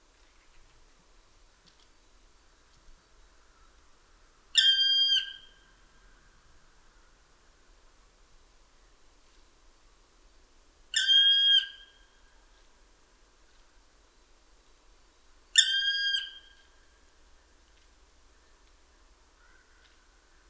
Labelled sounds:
Black Woodpecker (Dryocopus martius)
- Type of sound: song